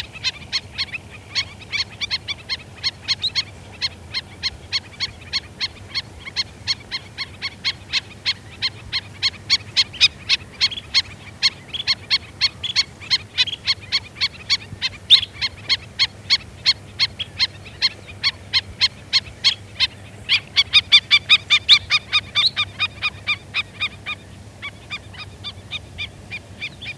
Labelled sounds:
Wilson's Plover (Charadrius wilsonia)
- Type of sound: call